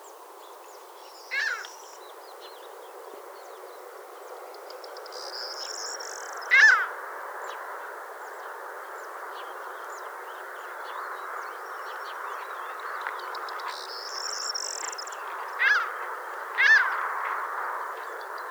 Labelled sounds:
Mediterranean Gull (Ichthyaetus melanocephalus)
- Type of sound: call, flight call
- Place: Parc Natural El Fondo d'Elx-Crevillent, Spain
- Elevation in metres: 0
- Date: 2023-04-17 09:00